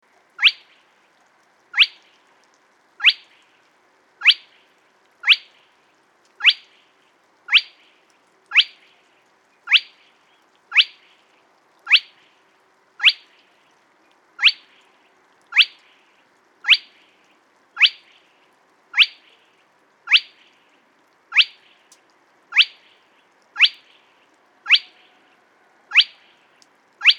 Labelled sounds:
Spotted Crake (Porzana porzana)
- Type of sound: song
- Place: Arbedpark, Gentbrugge, Oost-Vlaanderen, Belgium
- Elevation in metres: 10
- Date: 2018-04-15